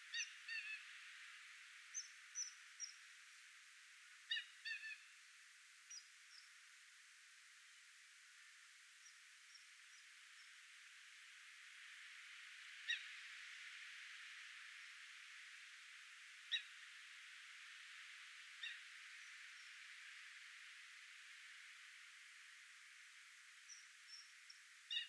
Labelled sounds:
Eurasian Coot (Fulica atra)